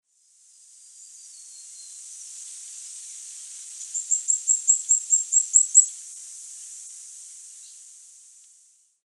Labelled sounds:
Mottled Piculet (Picumnus nebulosus)
- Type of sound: song
- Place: Azara, Corrientes, Argentina
- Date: 1999-12-01